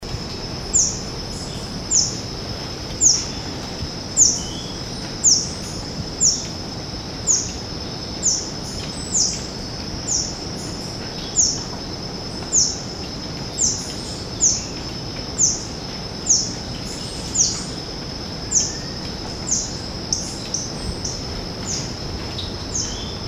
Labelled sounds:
Buff-rumped Warbler (Myiothlypis fulvicauda)
- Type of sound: begging call
- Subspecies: semicervina
- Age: nestling
- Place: Pichincha: Reserva Natural Kapari, San Miguel de los Bancos, Ecuador
- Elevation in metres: 930
- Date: 2021-04-05 07:04
- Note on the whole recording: Juvenile being fed